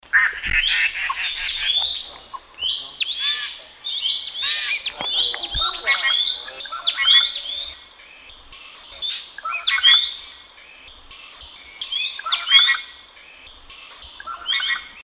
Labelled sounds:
Grey Treepie (Dendrocitta formosae)
- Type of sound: call
- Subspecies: assimilis
- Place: Kaeng Krachan National Park, KM 26-29, Phetchaburi, Thailand
- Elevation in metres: 750
- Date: 2012-01-25
- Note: A pair calling back and forth up slope from us, I tried to cut out as much of the Ashy Drongo as possible so the length between some calls has been shortened